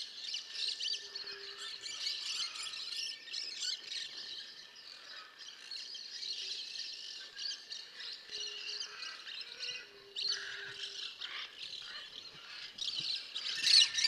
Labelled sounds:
Cliff Parakeet (Myiopsitta luchsi)
- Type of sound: call